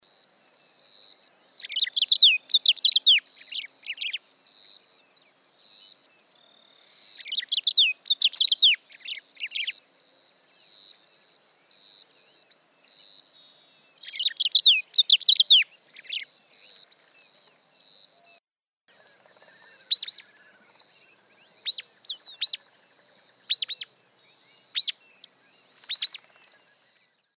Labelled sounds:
Black-throated Saltator (Saltatricula atricollis)
- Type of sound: call, song
- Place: Itirapina, SP, Brazil
- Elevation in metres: 750
- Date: 2002-12-20 06:10
- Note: Cerrado with scattered bushes. Song by two birds, one much closer, followed by calls by same birds